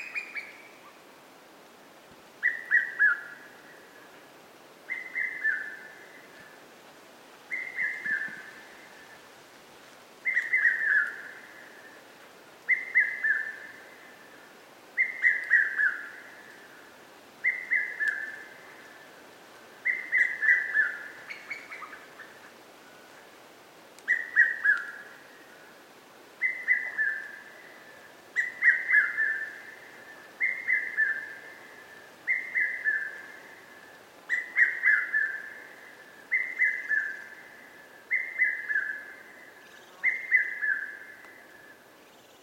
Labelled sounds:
Red-chested Cuckoo (Cuculus solitarius)
- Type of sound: song